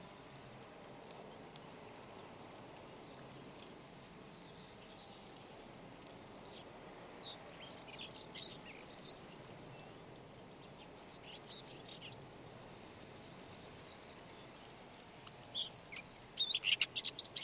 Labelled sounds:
Red-backed Shrike (Lanius collurio)